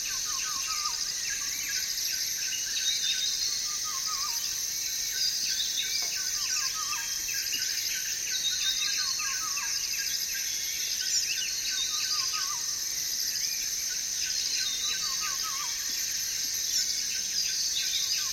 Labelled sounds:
Dark-throated Oriole (Oriolus xanthonotus)
- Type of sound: song